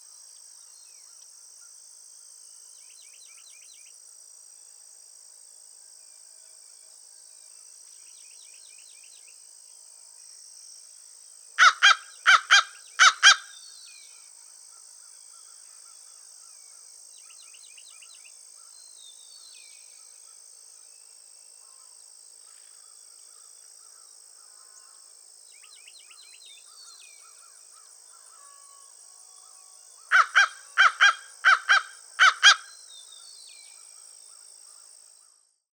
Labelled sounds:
American Crow (Corvus brachyrhynchos)
- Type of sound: call